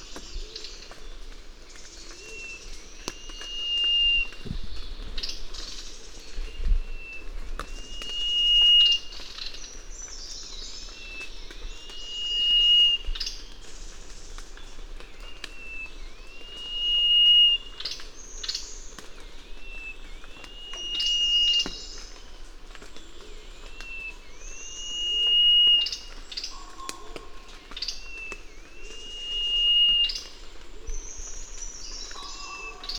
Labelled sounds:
Crossley's Vanga (Mystacornis crossleyi)
- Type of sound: song